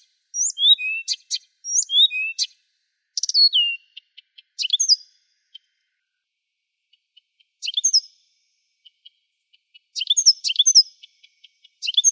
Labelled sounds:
Blyth's Reed Warbler (Acrocephalus dumetorum)
- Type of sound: song